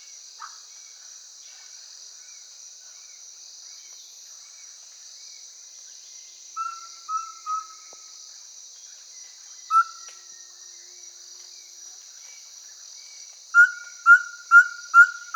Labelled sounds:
Rusty-belted Tapaculo (Liosceles thoracicus)
- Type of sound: song